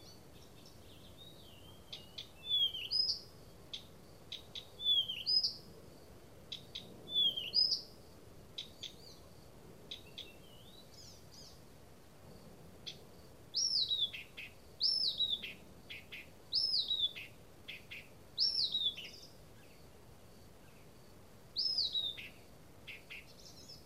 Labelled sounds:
Blyth's Reed Warbler (Acrocephalus dumetorum)
- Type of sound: song